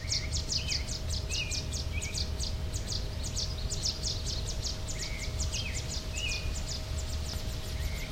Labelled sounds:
American Yellow Warbler (Setophaga aestiva)
- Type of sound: call
- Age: juvenile
- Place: Westborough, Worcester, Massachusetts, United States
- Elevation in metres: 90
- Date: 2013-06-26 13:02
- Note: Better audio than the first one. Juvenile calls only in this one